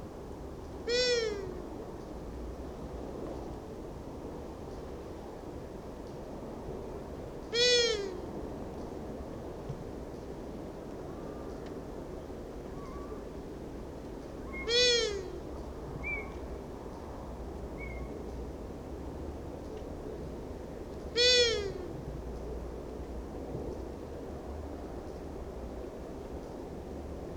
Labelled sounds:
Long-eared Owl (Asio otus)
- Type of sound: song